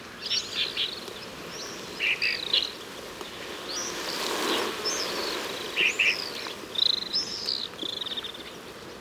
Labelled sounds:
Pacific Swift (Apus pacificus)
- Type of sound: call
- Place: Dongyin Vegetable Garden, Taiwan
- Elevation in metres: 20
- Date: 2021-04-17 11:00